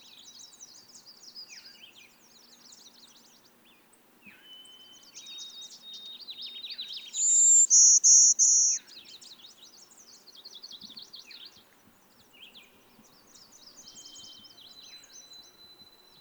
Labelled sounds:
Golden-winged Warbler (Vermivora chrysoptera)
- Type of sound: song